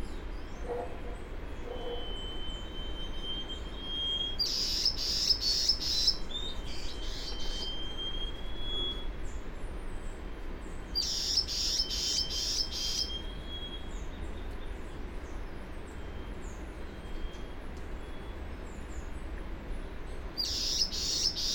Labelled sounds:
Rufous-tailed Antbird (Drymophila genei)
- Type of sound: song